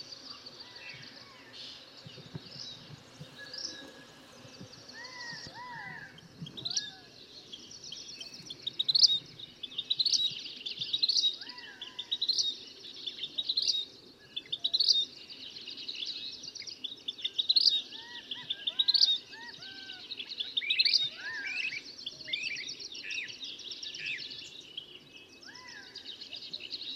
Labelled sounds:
Vermilion Flycatcher (Pyrocephalus obscurus)
- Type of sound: dawn song